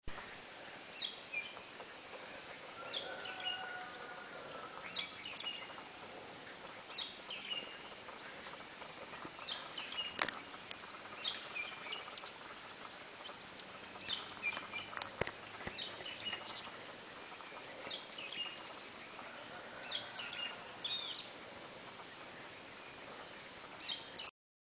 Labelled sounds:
Black Bulbul (Hypsipetes leucocephalus)
- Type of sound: song
- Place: Yaan Shi, Sichuan Sheng, China
- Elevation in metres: 1300
- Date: 2015-04-20 15:30